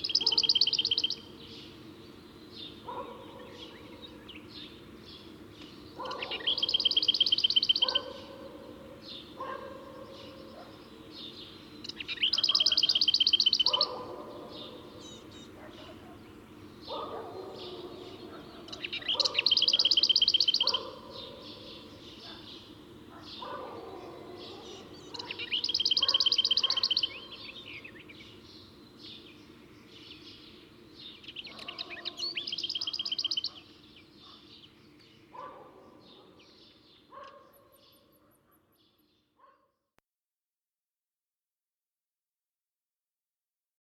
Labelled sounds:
Lesser Whitethroat (Curruca curruca)
- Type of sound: song